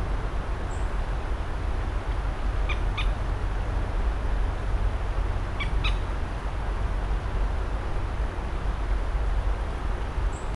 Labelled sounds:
Common Moorhen (Gallinula chloropus)
- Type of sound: call